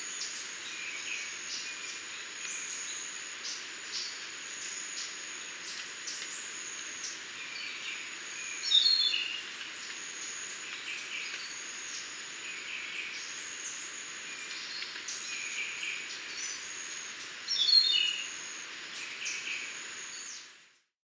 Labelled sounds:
Black-headed Nightingale-Thrush (Catharus mexicanus)
- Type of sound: song